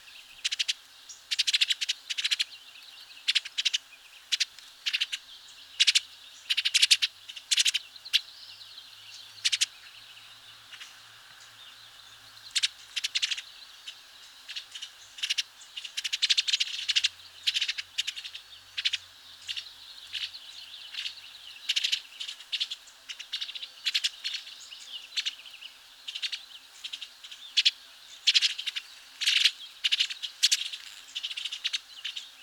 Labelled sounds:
Orchard Oriole (Icterus spurius)
- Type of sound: call
- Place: MEX, Oax, oaxaca Jardin Botanico, Mexico
- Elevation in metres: 1600
- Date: 2020-03-29 06:30
- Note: wildtronics mono amplified Tascam DR05 Audacity, normalized -10db aufilter A groups of Orcahrd oriole feeding in blooming white flowers